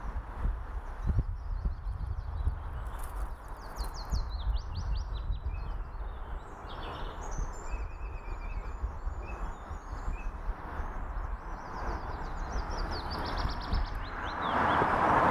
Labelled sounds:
Willow Warbler (Phylloscopus trochilus)
- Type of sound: song
- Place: Cork, County Cork, Ireland
- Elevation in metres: 0
- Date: 2017-04-18 12:30
- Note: Male Willow Warbler in song, with some male Eurasian Teal calling nearby